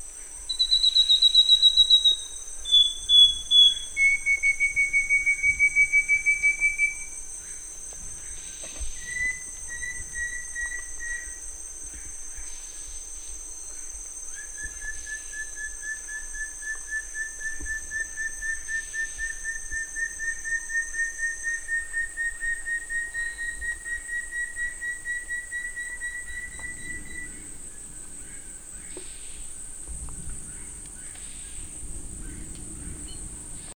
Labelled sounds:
Southern Nightingale-Wren (Microcerculus marginatus)
- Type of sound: song